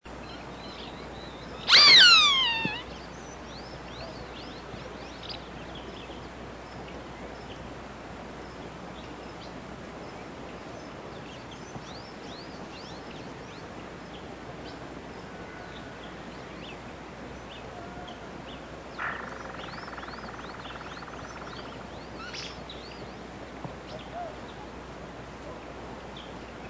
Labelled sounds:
Roadside Hawk (Rupornis magnirostris)
- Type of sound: call
- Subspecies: nattereri
- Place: Porteiras, Altinho, Pernambuco, Brazil
- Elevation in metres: 460
- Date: 2005-12-23 10:20